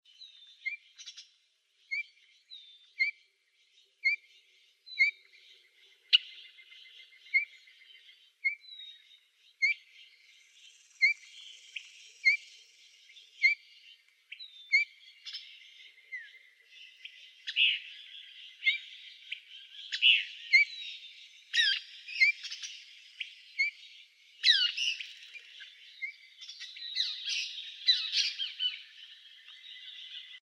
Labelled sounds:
Bullock's Oriole (Icterus bullockii)
- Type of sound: cherk calls, clear whistle
- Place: Portal, Arizona, United States
- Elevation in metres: 1400
- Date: 2015-06-09 05:47
- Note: calling from high in a sycamore, mostly clear, Phainopepla-like whistled calls, also cherk; 2nd recording of this individual